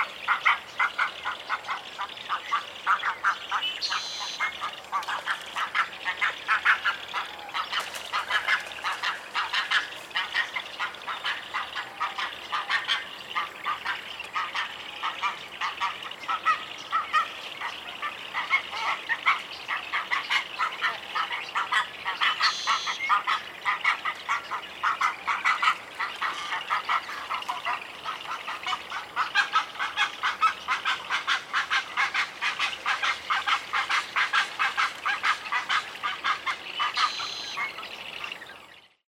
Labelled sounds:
Great Egret (Ardea alba)
- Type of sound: begging call
- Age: juvenile
- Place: Wakodahatchee Wetlands, Palm Beach County, Florida, United States
- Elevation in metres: 10
- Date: 2014-07-06 14:48
- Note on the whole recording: near full-sized juvenile pair begging and being fed by adult at nesting colony